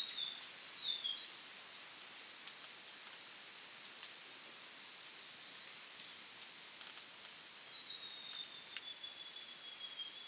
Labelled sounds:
Bagobo Babbler (Leonardina woodi)
- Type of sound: call